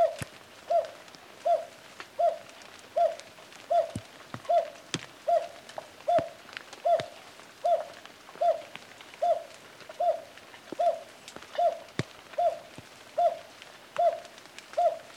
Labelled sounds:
Jocotoco Antpitta (Grallaria ridgelyi)